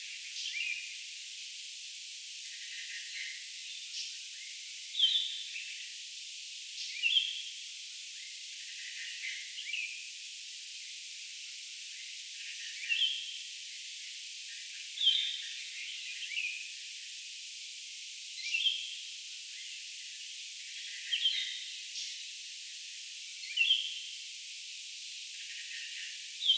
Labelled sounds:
Slender-billed Starling (Onychognathus tenuirostris)
- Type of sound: call